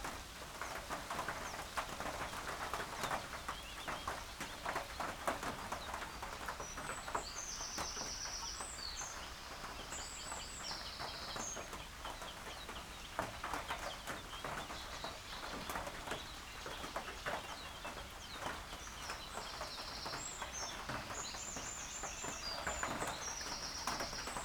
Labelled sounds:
Cetti's Warbler (Cettia cetti)
- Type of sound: song